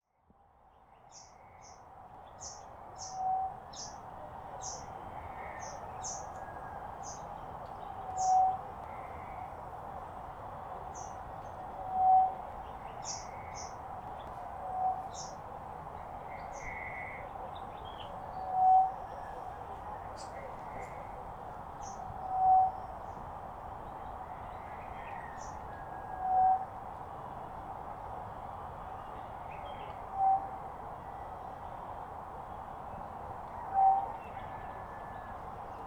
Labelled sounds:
Turati's Boubou (Laniarius turatii)
- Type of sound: song
- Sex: male
- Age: adult
- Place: Golf Course, Freetown, Sierra Leone
- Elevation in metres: 0
- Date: 2023-02-08 08:21